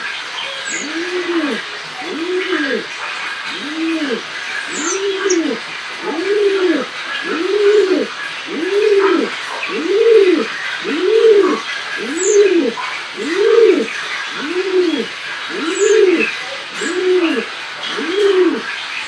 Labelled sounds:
Rock Dove (Columba livia)
- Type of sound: song
- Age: adult
- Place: Reserva do Setor Sítio de Recreio Caraíbas-Goiânia, Goiás, Brazil
- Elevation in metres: 750
- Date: 2020-04-18 13:29